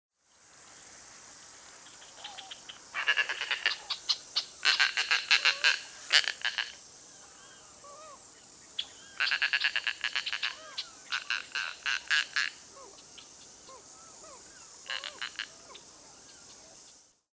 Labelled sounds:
Snail Kite (Rostrhamus sociabilis)
- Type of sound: flight call
- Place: T. M. Goodwin Waterfowl Management Area, Brevard County, Florida, United States
- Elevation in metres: 10
- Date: 2017-07-25 11:02